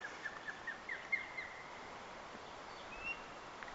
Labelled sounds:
Western Osprey (Pandion haliaetus)
- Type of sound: alarm call, flight call
- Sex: female
- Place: Zvenigovsky District, Mari El Republic, Russian Federation
- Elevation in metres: 70
- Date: 2013-05-20 13:30